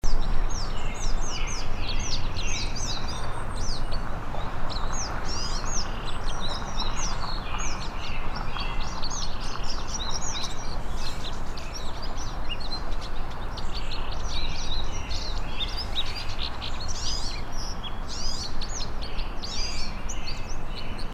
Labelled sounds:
Red Crossbill (Loxia curvirostra)